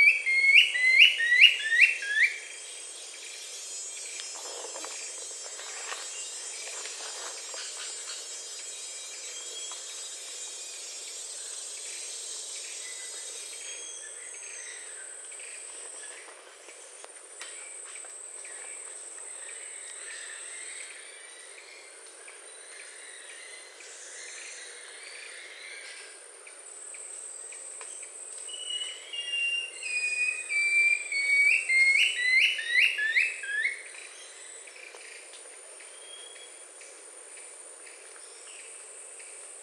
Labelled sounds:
Long-tailed Woodcreeper (Deconychura longicauda)
- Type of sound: song